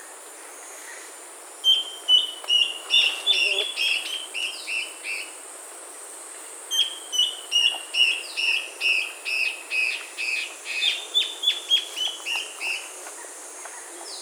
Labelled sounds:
Yellow-browed Antbird (Hypocnemis hypoxantha)